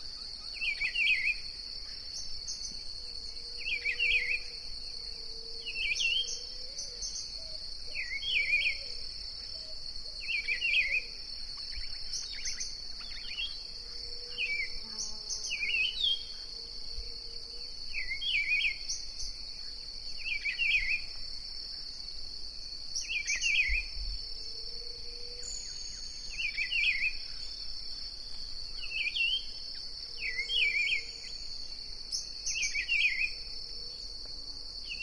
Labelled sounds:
Buff-throated Saltator (Saltator maximus)
- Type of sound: song